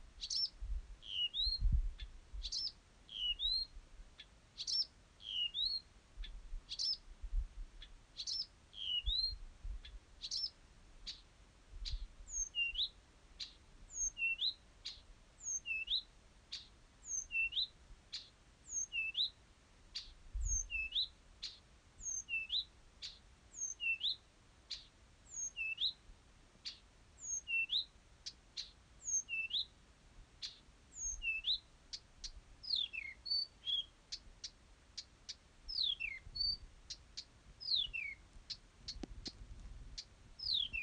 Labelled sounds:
Blyth's Reed Warbler (Acrocephalus dumetorum)
- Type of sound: song